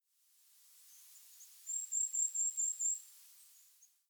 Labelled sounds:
Goldcrest (Regulus regulus)
- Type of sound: call
- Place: Gmina Dobra, limanowski, małopolskie, Poland
- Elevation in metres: 1200
- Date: 2019-08-06 13:18
- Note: Mountain, mostly coniferous forest, high pass filter 6000Hz 12 dB, ZOOM H1